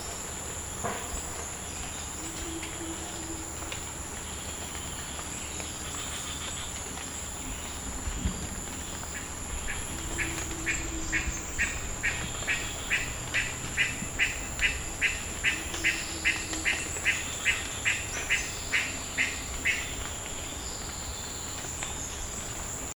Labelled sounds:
Black-and-red Broadbill (Cymbirhynchus macrorhynchos)
- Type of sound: call